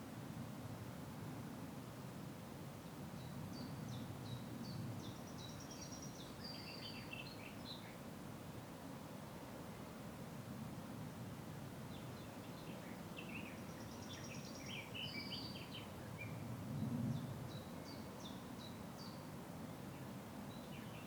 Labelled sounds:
Yellowhammer (Emberiza citrinella)
- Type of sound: song